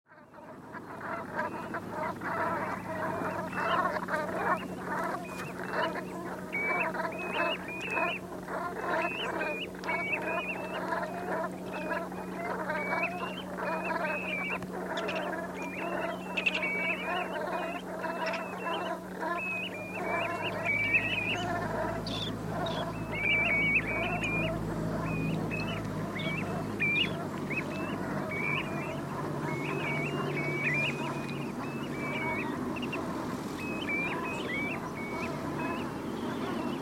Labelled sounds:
Brant Goose (Branta bernicla)
- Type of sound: call
- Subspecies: bernicla
- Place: Le Château-d'Oléron, Charente-Maritime, Nouvelle-Aquitaine, France
- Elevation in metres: 0
- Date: 2020-10-18